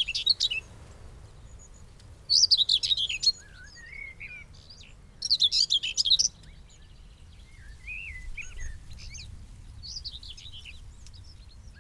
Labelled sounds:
Common Whitethroat (Curruca communis)
- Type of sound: song